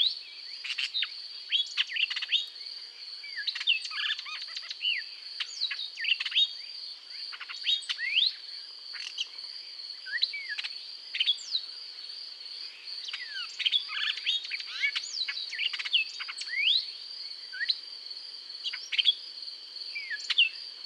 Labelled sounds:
Hooded Oriole (Icterus cucullatus)